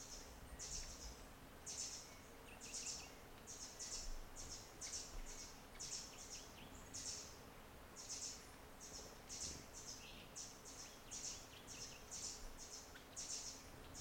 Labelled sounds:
Lesser Violetear (Colibri cyanotus)
- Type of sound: song